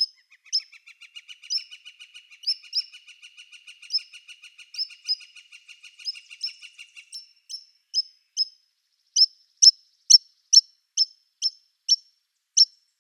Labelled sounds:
Solitary Sandpiper (Tringa solitaria)
- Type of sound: call